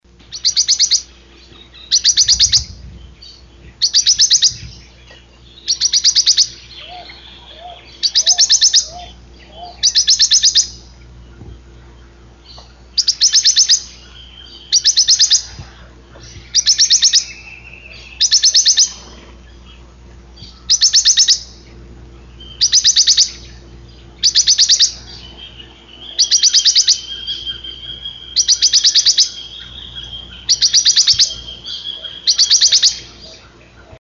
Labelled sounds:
Cobalt-rumped Parrotlet (Forpus xanthopterygius)
- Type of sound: song
- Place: Lagoa Grande, Pernambuco State, Brazil
- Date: 2004-07-13